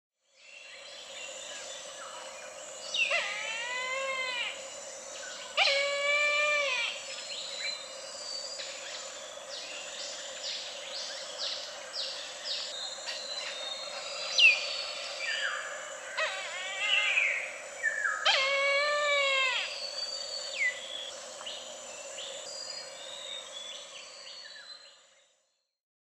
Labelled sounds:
Brahminy Kite (Haliastur indus)
- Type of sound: call
- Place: Kuala Selangor, Selangor, Malaysia
- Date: 2014-06-09 10:00
- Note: Two birds flying above the mangroves